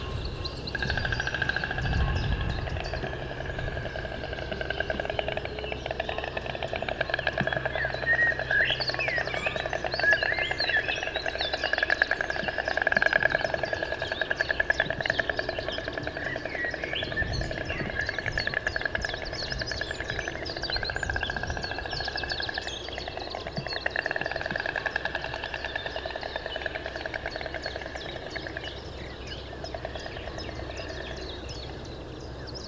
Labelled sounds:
White Stork (Ciconia ciconia)
- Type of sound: bill-clattering
- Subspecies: ciconia
- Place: Lexmond, Vijfheerenlanden, Utrecht, Netherlands
- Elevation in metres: 0
- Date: 2021-05-02 10:20
- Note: Five individuals were flying around a small forest, sometimes landing on a tree and starting bill clattering. It looked like they wanted to breed at this location